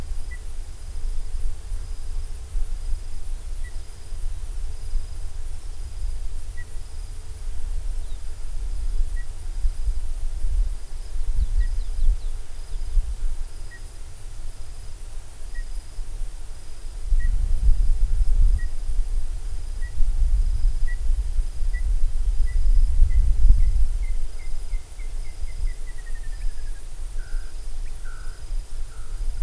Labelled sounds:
Small-billed Tinamou (Crypturellus parvirostris)
- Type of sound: song
- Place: Parque Nacional Serra da Canastra, São Roque de Minas, MG, Brazil
- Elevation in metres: 1100
- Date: 2017-02-24 05:00
- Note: Recorder: Songmeter SM2+ / Microphone: SMX-II / Amplified by factor 10.0 with Raven Pro 1.6 software. Data used in the recorder's undergraduate thesis. Universidade Federal do Rio Grande do Norte, Brazil. Part of the sound collection of the Laboratory of Bioacoustics (LaB), UFRN, Brazil